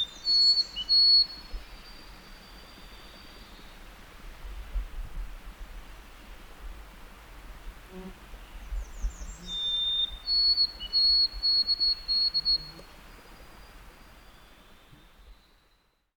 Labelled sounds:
White-throated Sparrow (Zonotrichia albicollis)